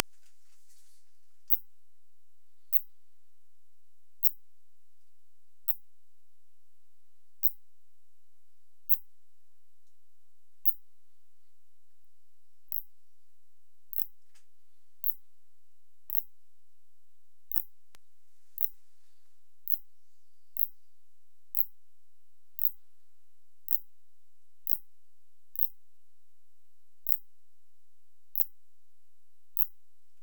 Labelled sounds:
Mediterranean Katydid (Phaneroptera nana)
- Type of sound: ? calling song
- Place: Baden-Württemberg, Heidelberg, 28 vii 2018, coll. Martina Heller, location:, Germany
- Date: 2019-08-07 19:32